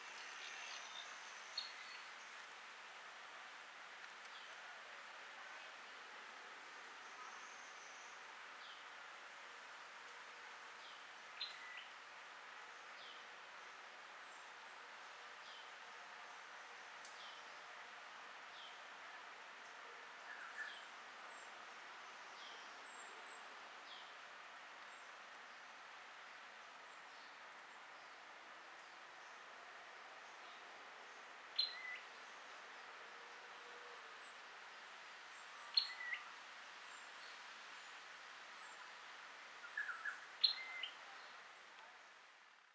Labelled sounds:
Ashy Tailorbird (Orthotomus ruficeps)
- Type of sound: call